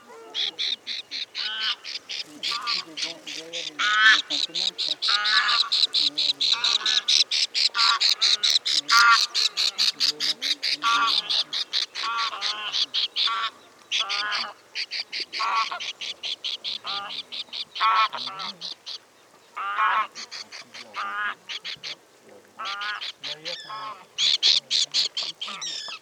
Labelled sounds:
Common Tern (Sterna hirundo)
- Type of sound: alarm call, call, flight call
- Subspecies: minussensis
- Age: adult, juvenile
- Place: Durgun, Khovd, Mongolia
- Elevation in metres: 1200
- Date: 2022-09-03 09:00